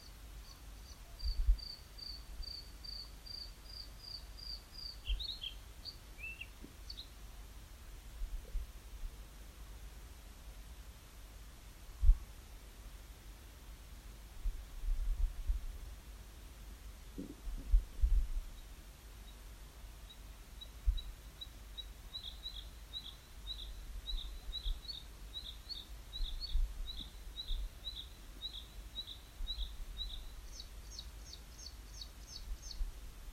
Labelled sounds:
Bluethroat (Luscinia svecica)
- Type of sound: song